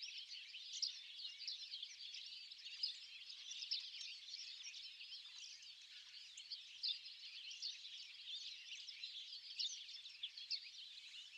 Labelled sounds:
Rustic Bunting (Emberiza rustica)
- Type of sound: subsong